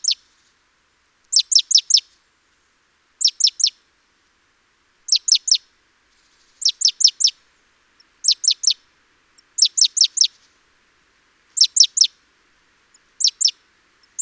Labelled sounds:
Great Tit (Parus major)
- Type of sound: alarm call